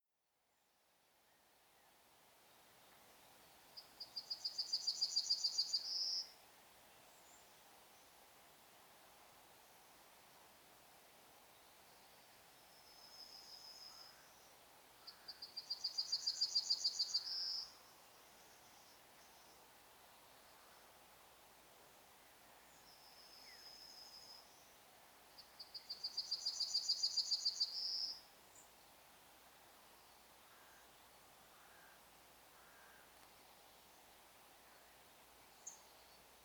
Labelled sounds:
Yellowhammer (Emberiza citrinella)
- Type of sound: song
- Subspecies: citrinella
- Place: Järveküla, Tarvastu Parish, Viljandi County, Estonia
- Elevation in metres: 50
- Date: 2019-07-07 07:00
- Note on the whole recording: Poor recording, just for dialect analysis. Typical song. High pass filter applied